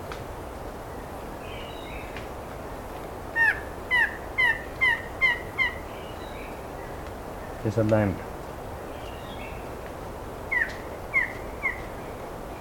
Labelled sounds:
Uniform Antshrike (Thamnophilus unicolor)